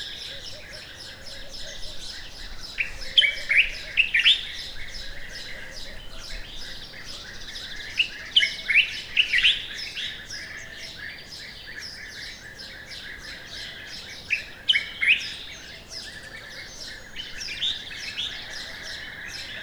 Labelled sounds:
Common Bulbul (Pycnonotus barbatus)
- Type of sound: song